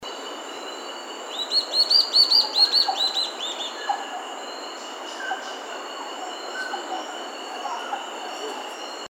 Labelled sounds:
Spot-backed Antbird (Hylophylax naevius)
- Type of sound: song
- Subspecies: naevius
- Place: Voltzberg, Raleighvallen National Park, Suriname
- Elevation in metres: 60
- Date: 2011-03-08 07:59
- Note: Response to playback from male in understory <1m up in dense palm-dominated understory of tall forest